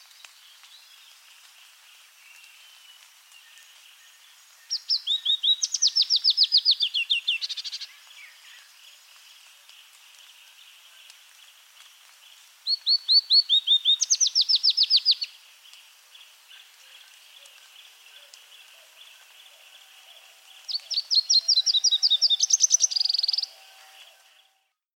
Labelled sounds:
Plain-backed Sunbird (Anthreptes reichenowi)
- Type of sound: song